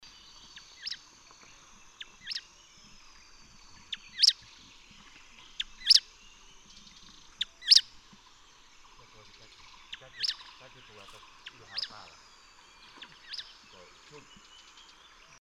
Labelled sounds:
Asian Emerald Cuckoo (Chrysococcyx maculatus)
- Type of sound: song
- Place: Between Deothang and Samdrup Jongkhar, Samdrup Jongkhar, Bhutan
- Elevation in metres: 300
- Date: 2013-04-07 05:30
- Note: Song in flight. The bird was also photographed